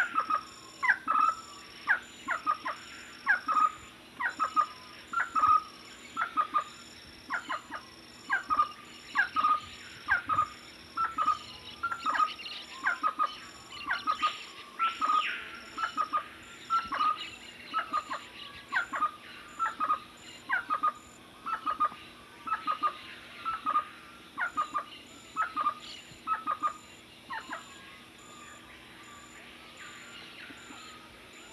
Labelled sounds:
Chestnut-headed Crake (Rufirallus castaneiceps)